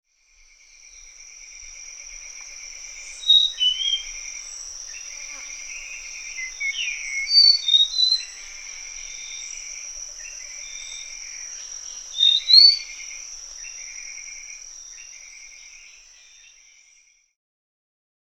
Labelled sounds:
Furtive Flycatcher (Ficedula disposita)
- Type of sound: song
- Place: Hamut, Baliuag, Sierra Madre Mountains, Luzon, Philippines
- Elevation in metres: 800